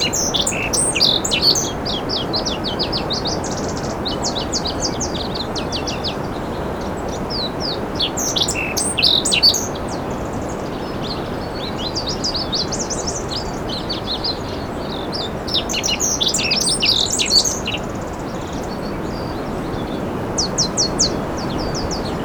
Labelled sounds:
Black-faced Bunting (Emberiza spodocephala)
- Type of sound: song